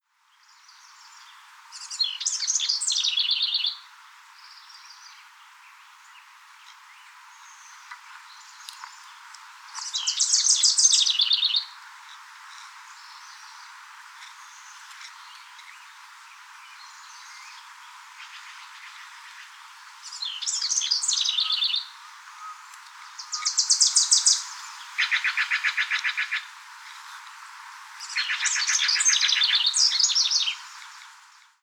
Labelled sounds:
House Wren (Troglodytes aedon)
- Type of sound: song
- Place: Atascadero, California, Cerro Alto Campground, United States
- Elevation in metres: 320
- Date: 2013-04-06 8:07